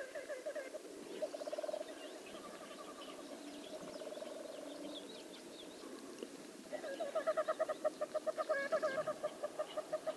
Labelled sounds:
Lesser Nighthawk (Chordeiles acutipennis)